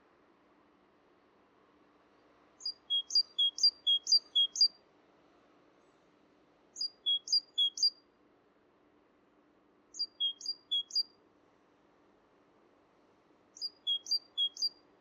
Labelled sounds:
Great Tit (Parus major)
- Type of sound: song